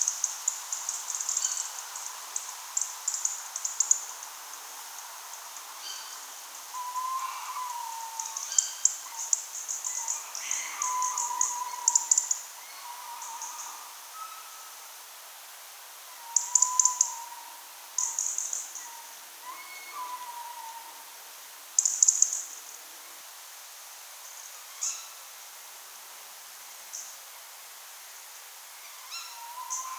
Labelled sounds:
Tawny Owl (Strix aluco)
- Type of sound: duet
- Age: adult
- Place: Arrondissement Mechelen (near Bornem), Antwerpen, Vlaams Gewest, Belgium
- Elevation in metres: 10
- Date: 2022-12-03 07:34
- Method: in the hand
- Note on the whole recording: excluded the pauses between the duet of this male and female trix aluco normalised and high pass filter used at 800 kHz some tits were calling me out from a hedge nearby